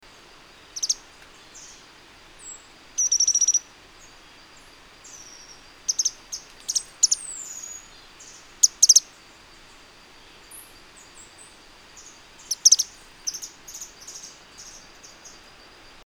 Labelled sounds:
Handsome Flycatcher (Nephelomyias pulcher)
- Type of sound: call
- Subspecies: pulcher
- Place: RNA Las Tangaras, Choco, Colombia
- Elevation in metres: 1800
- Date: 2011-06-24 07:50
- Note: natural vocalization; from one of a pair in a large mixed flock